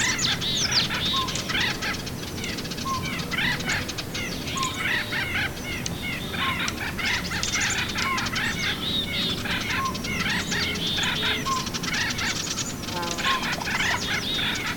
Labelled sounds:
Northern Pygmy Owl (Glaucidium californicum)
- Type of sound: call